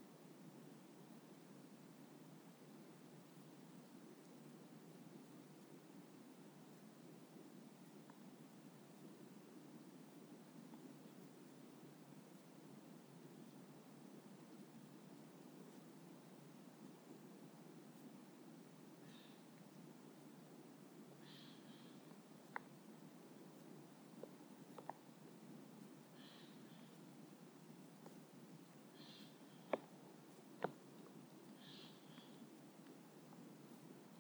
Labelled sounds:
Eurasian Jay (Garrulus glandarius)
- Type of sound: call